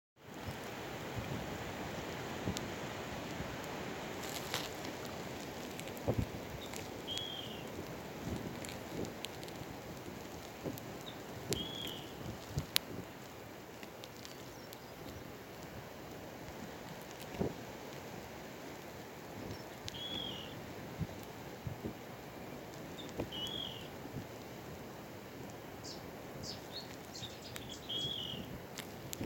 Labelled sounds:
Water Rail (Rallus aquaticus)
- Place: Gujan-Mestras, Gironde, Nouvelle-Aquitaine, France
- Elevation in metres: 0
- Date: 2021-04-11 09:30
- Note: Not visible, hidden in reeds. Probable Water Rail